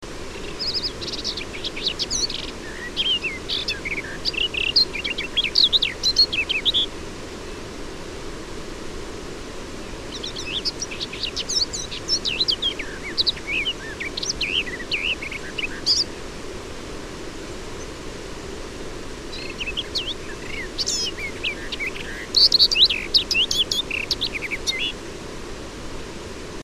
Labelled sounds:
Garden Warbler (Sylvia borin)
- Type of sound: song
- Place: F65 - GAVARNIE, La Prade, France
- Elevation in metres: 1400
- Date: 2010-06-02
- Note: With the rumbling of the mountain stream